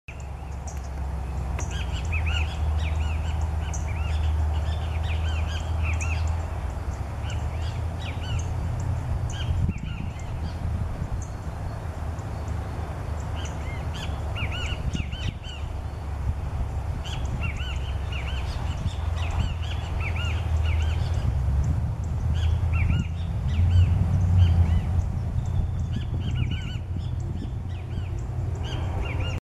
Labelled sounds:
Great Kiskadee (Pitangus sulphuratus)
- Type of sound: call
- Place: park by library, Zapata, Texas, United States
- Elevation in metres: 110
- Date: 2014-11-26 08:30